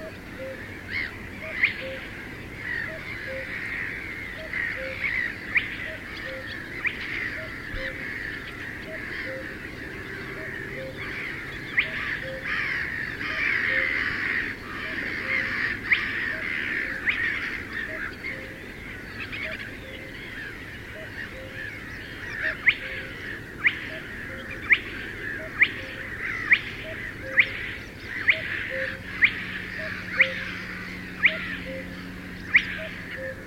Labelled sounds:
Spotted Crake (Porzana porzana)
- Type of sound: song